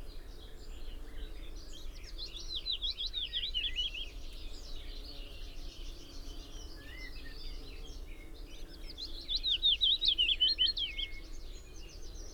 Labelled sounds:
Willow Warbler (Phylloscopus trochilus)
- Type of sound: song